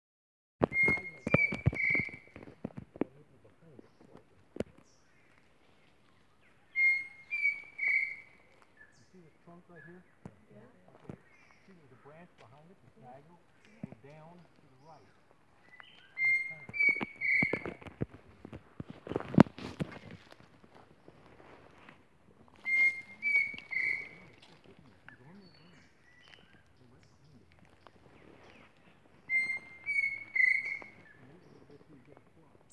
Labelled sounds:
Pheasant Cuckoo (Dromococcyx phasianellus)
- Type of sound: song
- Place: Mana Dulce, Tolima, Colombia
- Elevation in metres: 380
- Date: 2017-02-20 12:00